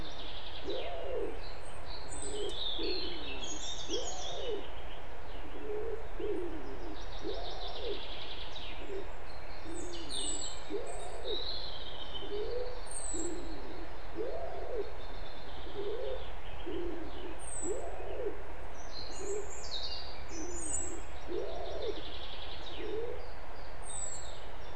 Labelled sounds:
Common Wood Pigeon (Columba palumbus)
- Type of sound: song
- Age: adult
- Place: Bieszczadzki PN, Nasiczne, Carphatian Mountains, Poland
- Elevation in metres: 700
- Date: 2020-05-23 7:15
- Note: Automatic record, the edge of the beech forest near stream